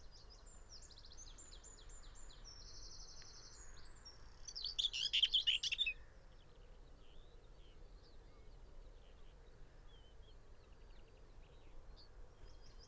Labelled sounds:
Common Whitethroat (Curruca communis)
- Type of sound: song